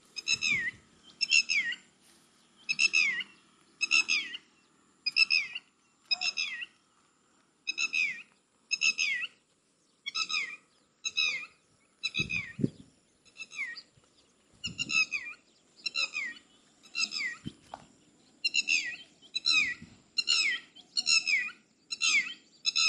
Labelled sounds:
Red-wattled Lapwing (Vanellus indicus)